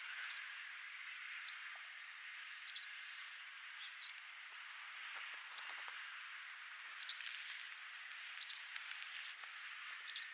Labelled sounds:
Western Yellow Wagtail (Motacilla flava)
- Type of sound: call